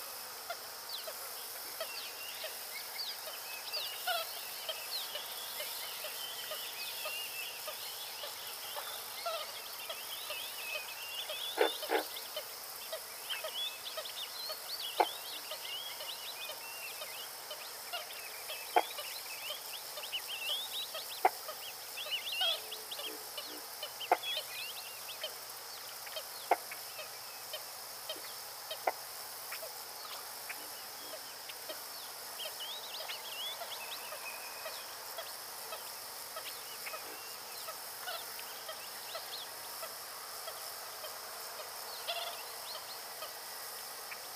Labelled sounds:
Purple Gallinule (Porphyrio martinica)
- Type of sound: call